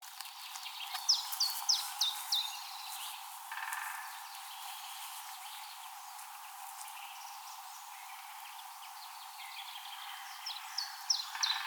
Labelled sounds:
Common Chiffchaff (Phylloscopus collybita)
- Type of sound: song
- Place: Urzhumskoye lesnichestvo, Zvenigovsky District, Mari El Republic, Russian Federation
- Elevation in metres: 70
- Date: 2014-04-19 09:00